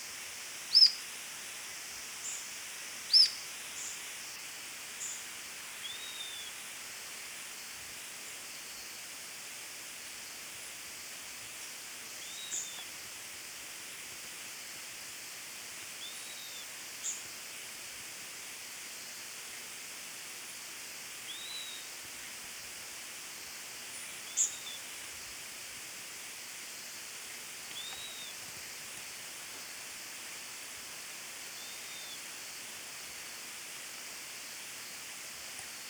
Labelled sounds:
Rough-legged Tyrannulet (Phyllomyias burmeisteri)